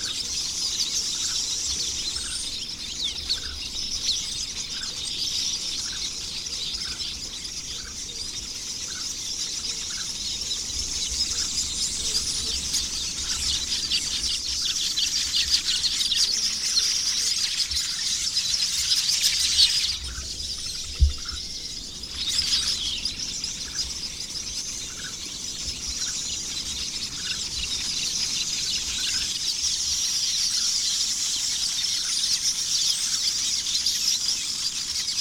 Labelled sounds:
Vieillot's Black Weaver (Ploceus nigerrimus)
- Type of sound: song